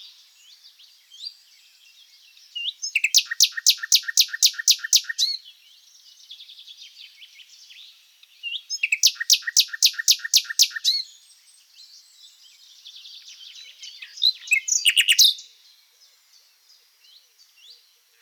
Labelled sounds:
Common Nightingale (Luscinia megarhynchos)
- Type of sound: song